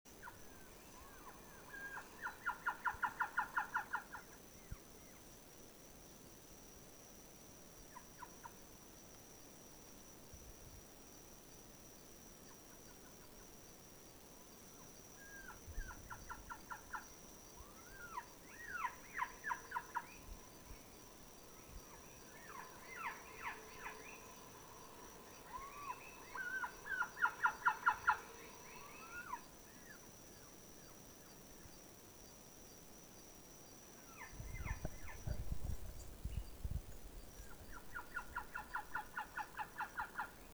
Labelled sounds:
Citreoline Trogon (Trogon citreolus)
- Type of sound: call, song
- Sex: male
- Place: Estacion biologica de Chamela, Jalisco, Mexico
- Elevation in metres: 60
- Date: 2018-12-05 07:00
- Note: In the audio you can hear more than one individual of the same species making sound